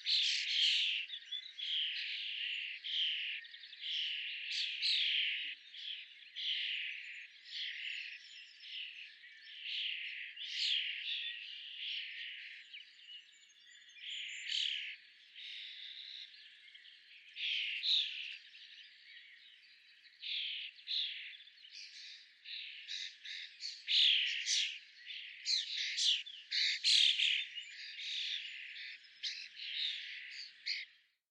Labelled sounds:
Common Starling (Sturnus vulgaris)
- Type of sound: call